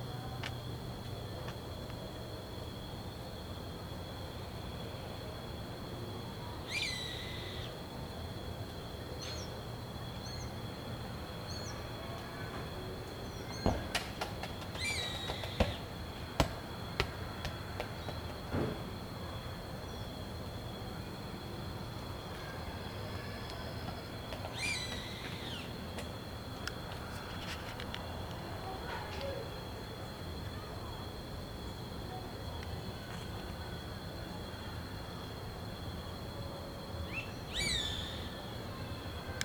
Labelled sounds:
Roadside Hawk (Rupornis magnirostris)
- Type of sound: song